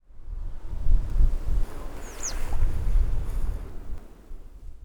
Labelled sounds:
Citrine Wagtail (Motacilla citreola)
- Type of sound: flight call
- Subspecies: citreola
- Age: juvenile
- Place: Kilnsea, East Riding of Yorkshire, England, United Kingdom
- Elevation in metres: 0
- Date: 2022-09-01 09:00
- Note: 0850hrs 01/09/22. Frequented a thickly vegetated wet ditch with pools on the landward side of the flood bank near Chalky Point adjacent to the River Humber. Gave several short, quiet calls, a couple a 'clipped' rasp type calls and this single, more typical / expected rasping call. 6.8dB amplification applied